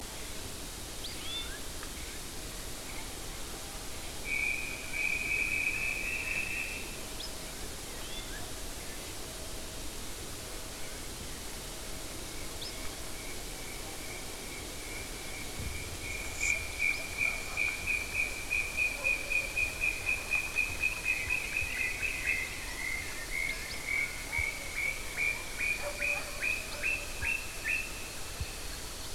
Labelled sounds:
Brown Tinamou (Crypturellus obsoletus)
- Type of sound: call
- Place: Itapoá - Volta Velha, Santa Catarina, Brazil
- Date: 2004-08-09 18:00
- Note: ID certainty 100%. (Archiv. tape 333 side B track 47 seq. A)